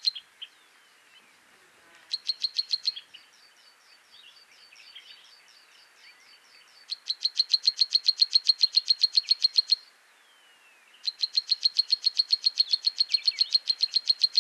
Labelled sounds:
Karoo Prinia (Prinia maculosa)
- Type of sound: song